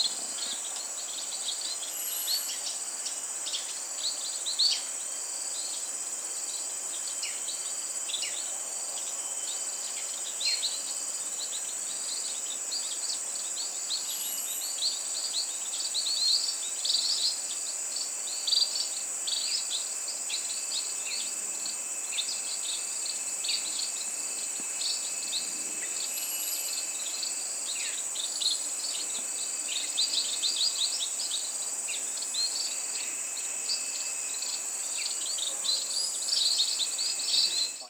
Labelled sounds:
White-rumped Munia (Lonchura striata)
- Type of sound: call
- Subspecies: subsquamicollis
- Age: adult
- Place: Hulu Langat District (near Hulu Langat), Selangor, Malaysia
- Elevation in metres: 380
- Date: 2023-12-28 11:30